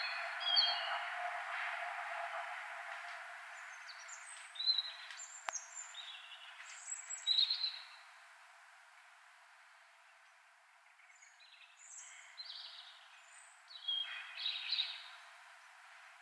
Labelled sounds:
European Robin (Erithacus rubecula)
- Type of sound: song